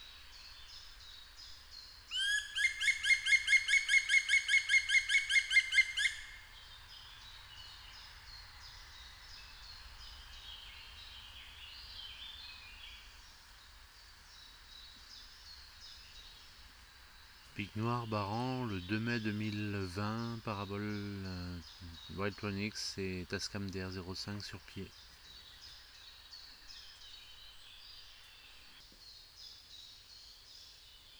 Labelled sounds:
Black Woodpecker (Dryocopus martius)
- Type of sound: song